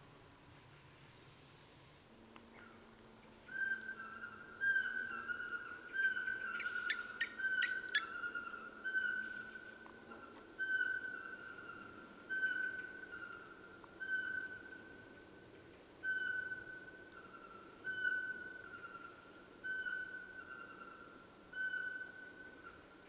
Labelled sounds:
Eurasian Pygmy Owl (Glaucidium passerinum)